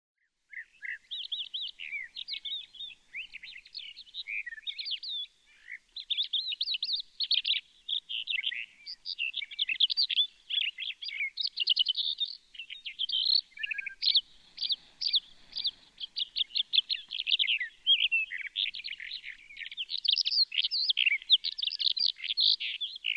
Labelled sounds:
Calandra Lark (Melanocorypha calandra)
- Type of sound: song
- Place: Taukum desert, Kazakhstan
- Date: 2023-05-24 18:20